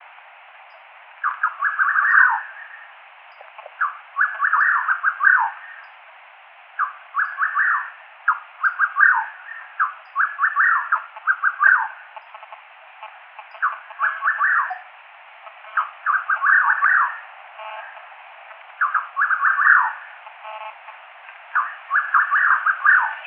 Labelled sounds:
Rufous Nightjar (Antrostomus rufus)
- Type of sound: song
- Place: Jundiaí, São Paulo, Brazil
- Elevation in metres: 1100
- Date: 2018-08-21 21:00